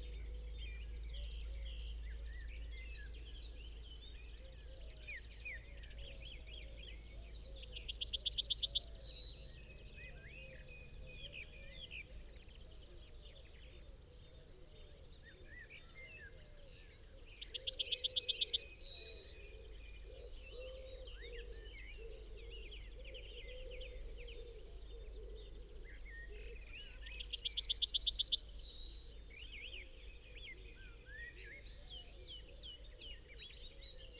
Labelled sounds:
Yellowhammer (Emberiza citrinella)
- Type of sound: song